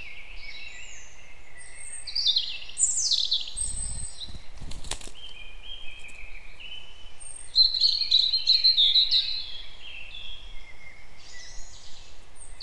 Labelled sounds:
European Robin (Erithacus rubecula)
- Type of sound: song